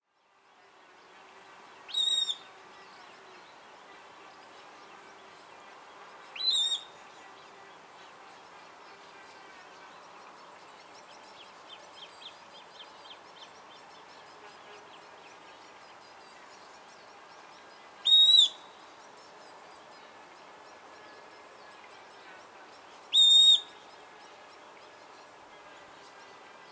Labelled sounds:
Water Rail (Rallus aquaticus)
- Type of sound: begging call, call
- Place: Tychy, Tychy, śląskie, Poland
- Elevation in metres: 260
- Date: 2019-07-11 19:50